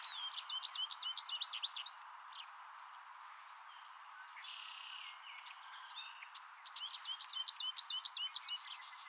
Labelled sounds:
American Goldfinch (Spinus tristis)
- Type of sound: song
- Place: Ernest Oros Nature Preserve, Avenel, New Jersey, United States
- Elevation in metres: 0
- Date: 2022-04-28 07:00